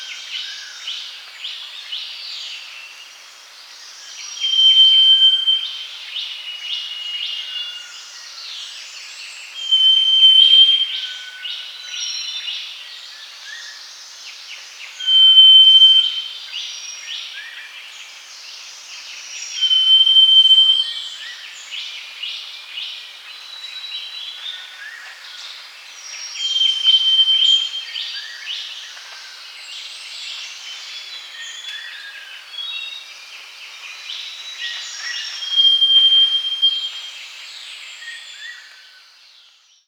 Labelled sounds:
Green Cochoa (Cochoa viridis)
- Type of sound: song